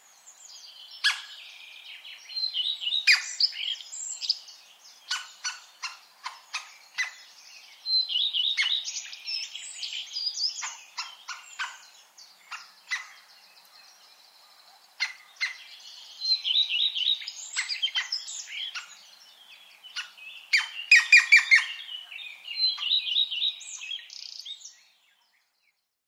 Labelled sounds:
European Green Woodpecker (Picus viridis)
- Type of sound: Calls (juvenile)